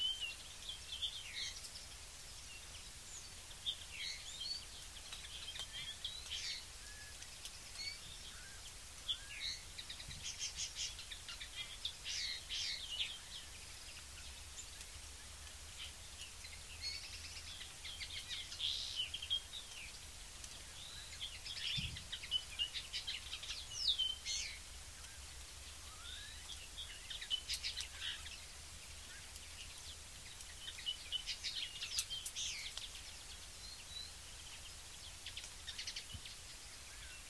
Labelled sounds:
Common Linnet (Linaria cannabina)